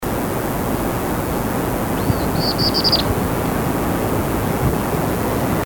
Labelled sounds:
Rusty-fronted Canastero (Asthenes ottonis)
- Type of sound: song
- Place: Apurímac, above Cotaruse, Peru
- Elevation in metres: 3850
- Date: 1987-03-15